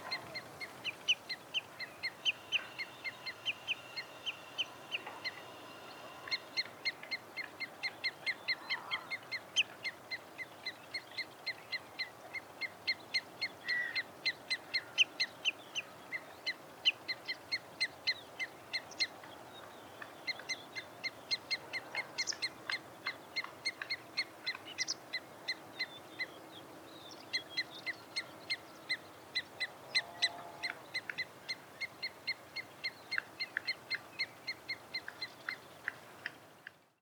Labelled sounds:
Common Redshank (Tringa totanus)
- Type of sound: call